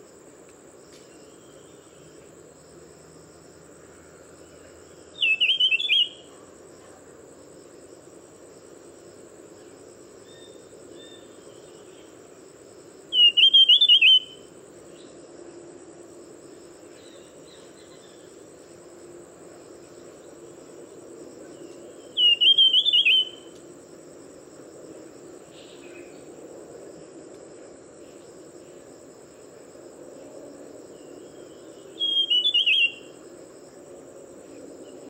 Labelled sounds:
Dusky Fulvetta (Schoeniparus brunneus)
- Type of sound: song